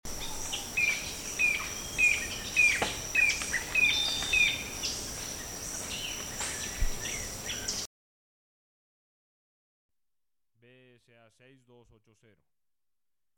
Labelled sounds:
Yellow-throated Antwren (Myrmotherula ambigua)
- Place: PNN Chiribiquete, cunaré- Amú, Colombia
- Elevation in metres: 350
- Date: 2001-01-02